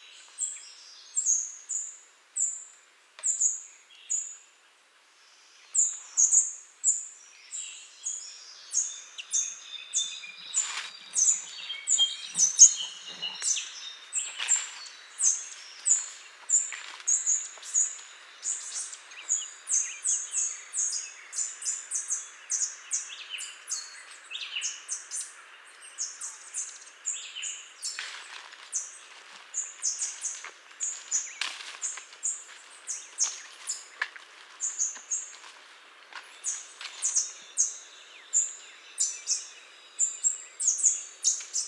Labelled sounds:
Golden-browed Warbler (Basileuterus belli)
- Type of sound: call